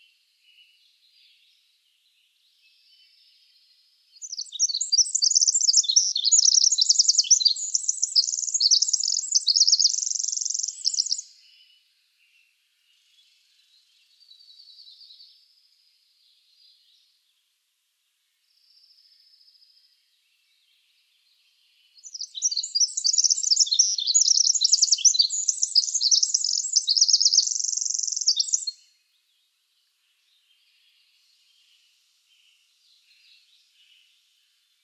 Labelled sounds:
Pacific Wren (Troglodytes pacificus)
- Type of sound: song